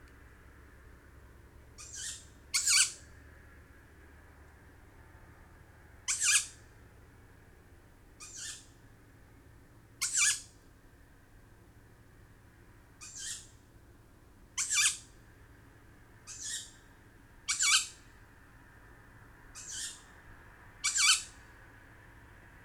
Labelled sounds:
Tawny Owl (Strix aluco)
- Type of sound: begging call